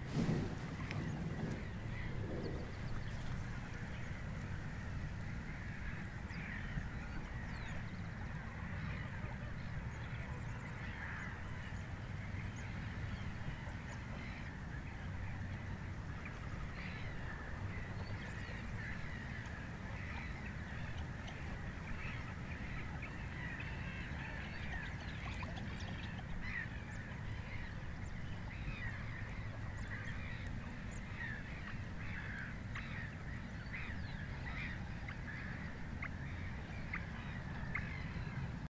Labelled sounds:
Silvery Grebe (Podiceps occipitalis)
- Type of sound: call
- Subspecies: occipitalis
- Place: Lagunas Sanitarias de General Pico, Maraco, La Pampa, Argentina
- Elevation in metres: 120
- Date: 2011-11-09 16:55